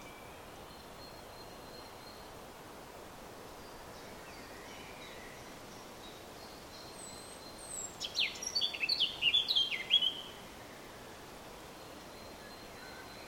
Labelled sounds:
Eurasian Blackcap (Sylvia atricapilla)